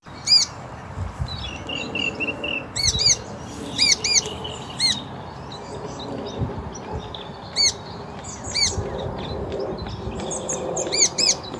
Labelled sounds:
White-throated Honeyeater (Melithreptus albogularis)
- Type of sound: call
- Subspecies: inopinatus
- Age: adult
- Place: Aspley, Brisbane City, Queensland, Australia
- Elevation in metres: 30
- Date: 2020-09-07 06:55